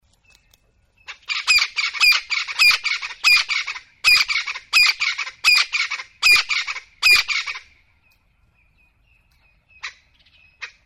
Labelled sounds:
Crested Francolin (Ortygornis sephaena)
- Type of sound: call
- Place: Hoedspruit, South Africa
- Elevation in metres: 523
- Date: 2009-09-21 07:00